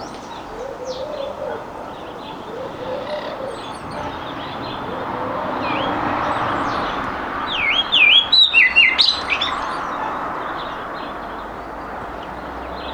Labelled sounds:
Karoo Thrush (Turdus smithi)
- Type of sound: song